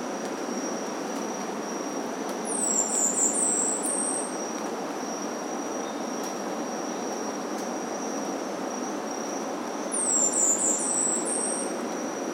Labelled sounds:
Orange-billed Sparrow (Arremon aurantiirostris)
- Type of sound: song